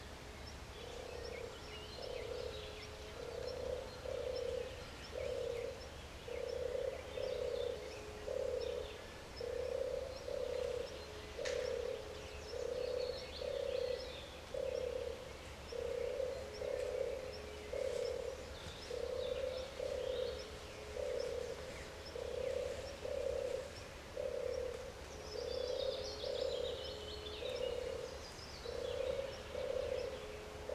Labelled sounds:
European Turtle Dove (Streptopelia turtur)
- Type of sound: call
- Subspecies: turtur
- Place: Láb, Malacky, Bratislavský kraj, Slovakia
- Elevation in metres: 160
- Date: 2021-06-01 20:00